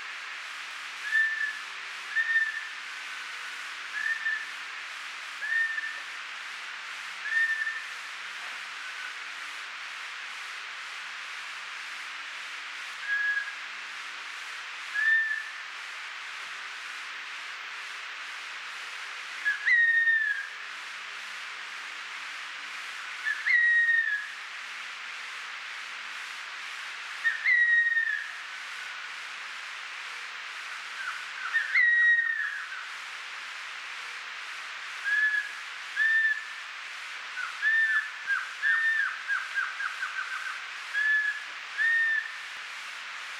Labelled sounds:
Cinnamon Attila (Attila cinnamomeus)
- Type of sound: call
- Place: Rio do Coco, Parque Estadual do Cantão, Pium, Tocantins, Brazil
- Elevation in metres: 140
- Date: 2000-01-16 10:15
- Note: DCB 300-6